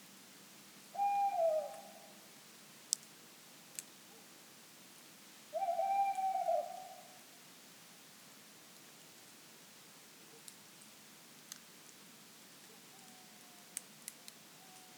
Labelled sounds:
Tawny Owl (Strix aluco)
- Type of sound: song